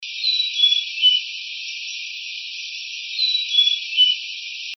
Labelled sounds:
White-breasted Wood Wren (Henicorhina leucosticta)
- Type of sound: song
- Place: Vereda Alto Vergel, Colombia
- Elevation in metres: 1900
- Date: 2020-09-14 09:30
- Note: en bosque montano conservado